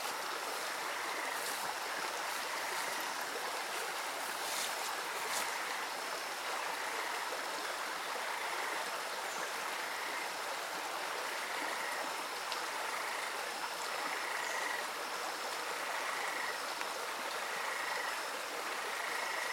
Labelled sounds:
Stiles's Tapaculo (Scytalopus stilesi)
- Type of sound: song